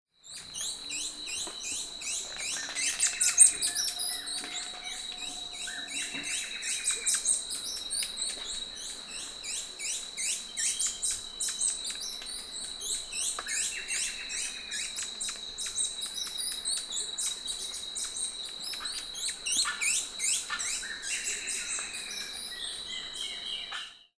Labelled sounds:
White-tipped Sicklebill (Eutoxeres aquila)
- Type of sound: song
- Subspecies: aquila
- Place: Wildsumaco, 5km NW Guagua Sumaco, Napo, Ecuador
- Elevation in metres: 1450
- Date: 2011-01-31 7:00
- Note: Natural vocalization. Off target